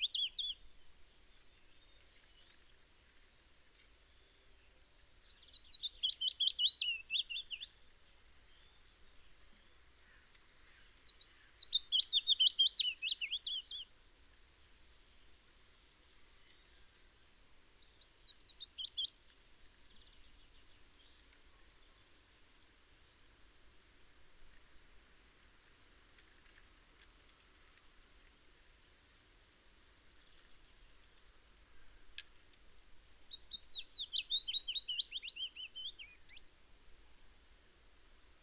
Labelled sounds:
Willow Warbler (Phylloscopus trochilus)
- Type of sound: song